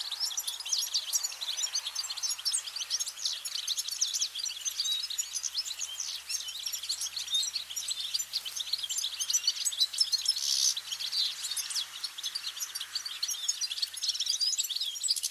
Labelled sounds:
European Goldfinch (Carduelis carduelis)